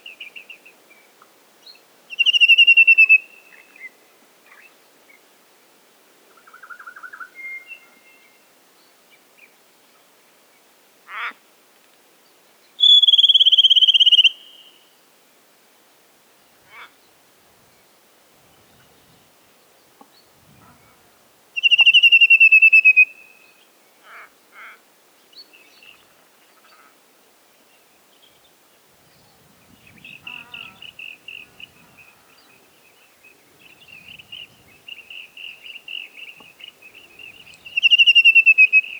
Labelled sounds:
Rufous Songlark (Cincloramphus mathewsi)
- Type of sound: song